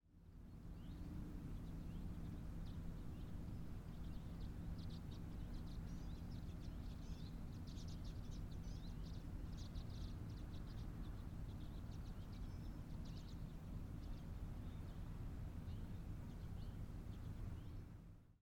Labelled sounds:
Lesser Redpoll (Acanthis cabaret)
- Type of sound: call, flight call
- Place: Grenen, Skagen, Frederikshavn Municipality, North Denmark Region, Denmark
- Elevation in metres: 0
- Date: 2022-08-18 06:50